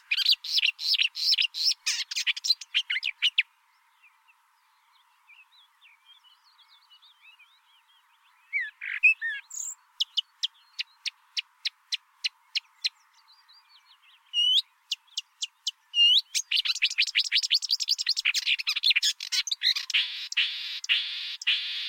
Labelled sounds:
Marsh Warbler (Acrocephalus palustris)
- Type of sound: song